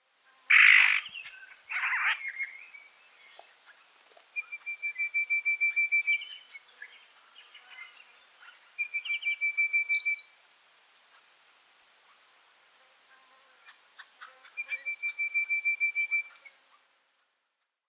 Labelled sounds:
Copperback Quail-thrush (Cinclosoma clarum)
- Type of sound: song
- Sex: male
- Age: adult
- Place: Pandurra, South Australia, Australia
- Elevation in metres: 60
- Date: 2021-09-04 12:30
- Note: The sound clip commences with a brief harsh call from the white-browed babbler followed by the song of a Copperback Quail-thrush as it foraged in leaf litter under low canopy